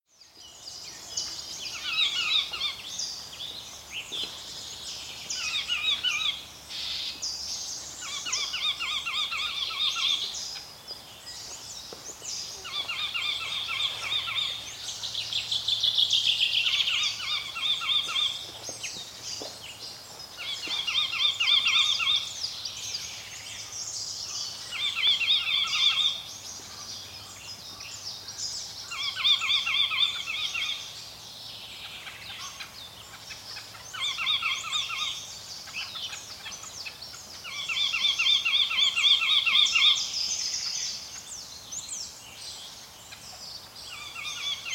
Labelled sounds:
Algerian Nuthatch (Sitta ledanti)
- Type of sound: call
- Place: Djimla, Jijel Province, Algeria
- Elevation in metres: 1070
- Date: 2018-06-02 10:20
- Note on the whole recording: The calls of three birds feeding together. Different call than XC418836